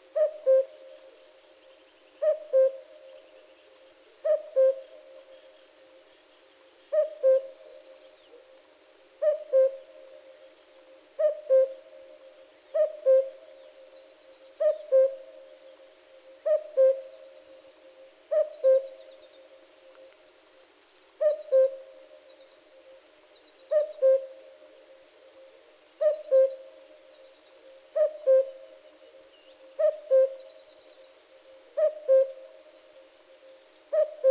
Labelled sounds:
Common Cuckoo (Cuculus canorus)
- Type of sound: song